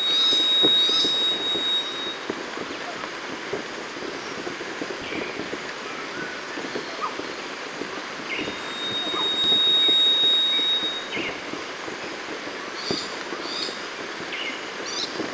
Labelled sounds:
Glossy-mantled Manucode (Manucodia ater)
- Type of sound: song